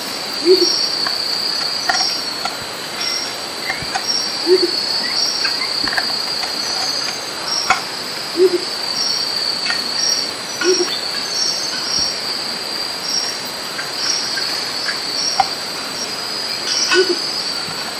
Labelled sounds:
Amazonian Motmot (Momotus momota)
- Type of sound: song
- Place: Porto Franco, Maranhão Ecopousada Brasil, Brazil
- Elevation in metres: 280
- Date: 2019-07-14 6:47